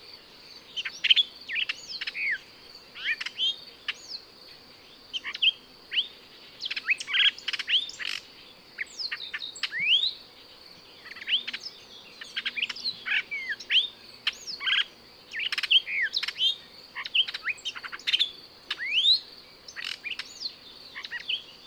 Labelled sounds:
Hooded Oriole (Icterus cucullatus)
- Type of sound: dawn song